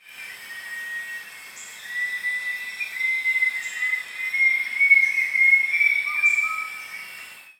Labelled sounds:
Banded Bay Cuckoo (Cacomantis sonneratii)
- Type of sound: song
- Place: Kubah National Park, waterfall trail, Sarawak, Malaysia
- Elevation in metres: 340
- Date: 2014-05-24 08:30